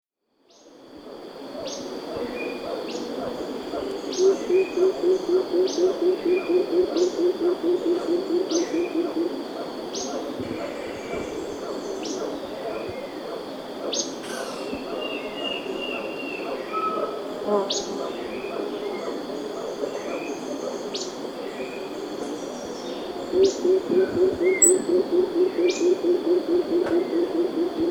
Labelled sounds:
White-mantled Barbet (Capito hypoleucus)
- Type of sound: song
- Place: RNA Reinita Cielo Azul, San Vicente de Chucurí, Santander, Colombia, 1900m, N
- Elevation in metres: 1900
- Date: 2011-01-31 08:00